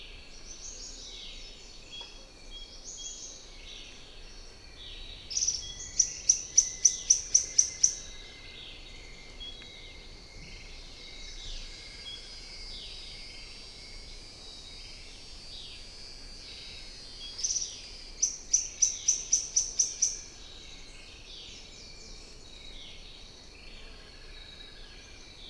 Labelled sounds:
Ochre-breasted Foliage-gleaner (Anabacerthia lichtensteini)
- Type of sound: song
- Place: Iguaí, Bahia, Brazil
- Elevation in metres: 950
- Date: 2023-10-19 04:42